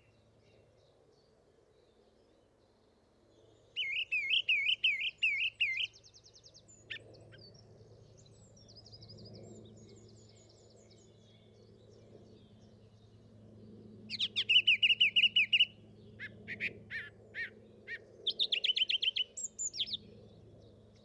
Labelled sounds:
Song Thrush (Turdus philomelos)